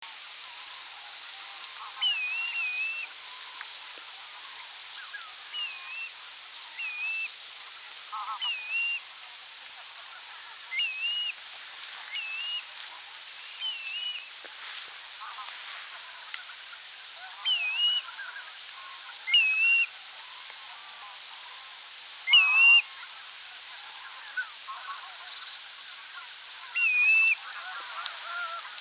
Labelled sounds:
Grey Plover (Pluvialis squatarola)
- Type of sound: flight call
- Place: Giżyn, pyrzycki, Województwo zachodniopomorskie, Poland
- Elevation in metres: 10
- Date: 2019-10-04 11:00